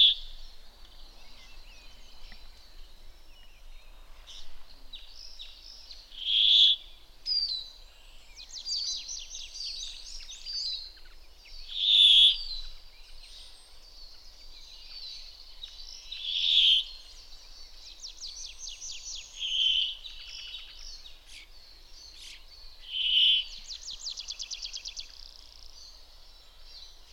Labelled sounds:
Brambling (Fringilla montifringilla)
- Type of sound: song